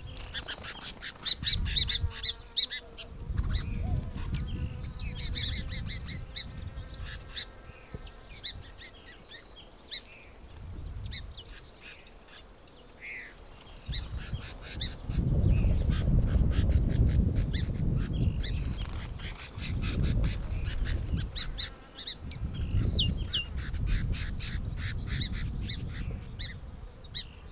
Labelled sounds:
Song Sparrow (Melospiza melodia)